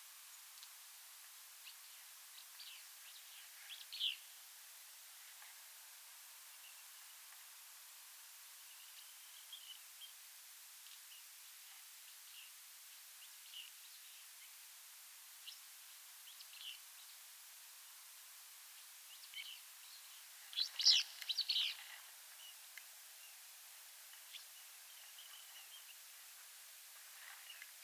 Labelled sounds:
Willow Flycatcher (Empidonax traillii)